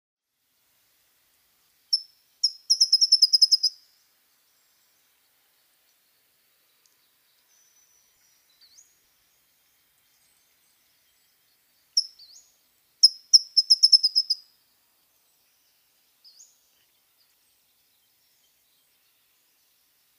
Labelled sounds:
California Towhee (Melozone crissalis)
- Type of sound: song
- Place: Bird and Butterfly Garden, Tijuana River Valley Regional Park, San Diego Co, California, United States
- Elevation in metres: 10
- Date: 2020-03-20 07:11